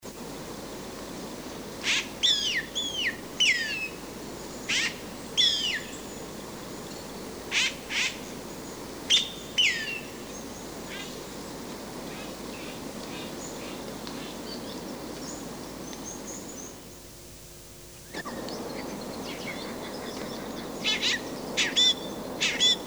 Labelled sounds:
Southern Mountain Cacique (Cacicus chrysonotus)
- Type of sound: call
- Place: La Paz: near Chuspipata, Bolivia
- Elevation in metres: 2800
- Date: 1984-01-16